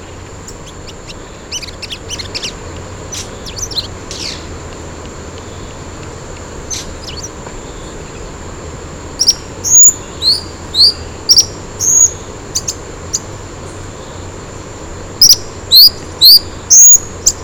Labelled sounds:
Scaly-breasted Hummingbird (Phaeochroa cuvierii)
- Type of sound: song